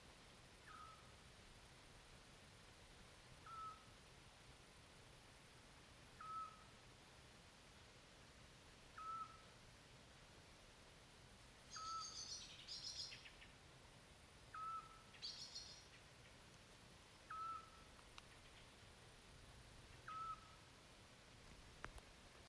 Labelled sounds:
Eurasian Scops Owl (Otus scops)
- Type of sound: call
- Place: Tierra de Sepúlveda (near Navares de Enmedio), Segovia, Castilla y León, Spain
- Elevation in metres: 1100
- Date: 2021-07-21 22:50